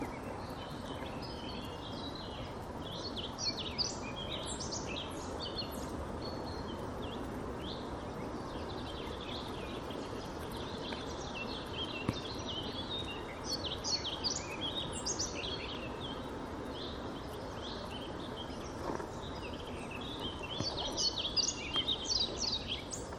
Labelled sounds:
European Pied Flycatcher (Ficedula hypoleuca)
- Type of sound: song
- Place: Region Hannover (near Uetze), Niedersachsen, Germany
- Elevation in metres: 70
- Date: 2021-05-22 14:45